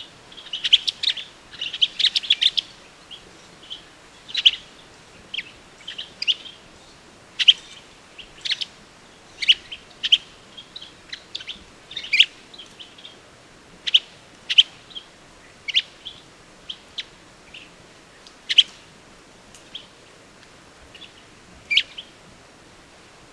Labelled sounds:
Grey Silky-flycatcher (Ptiliogonys cinereus)
- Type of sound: call